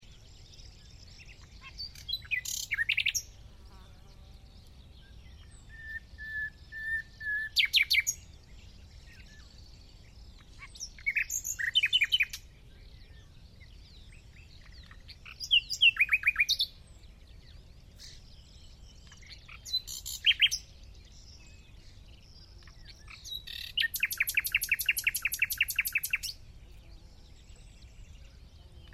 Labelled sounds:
Common Nightingale (Luscinia megarhynchos)
- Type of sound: song
- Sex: male
- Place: Anoia (near Els Prats de Rei), Barcelona, Catalunya, Spain
- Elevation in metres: 600
- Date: 2022-05-19 09:20